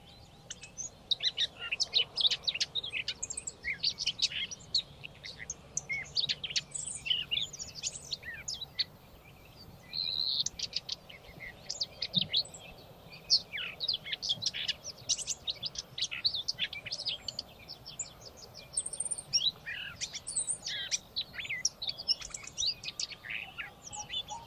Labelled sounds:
Common Whitethroat (Curruca communis)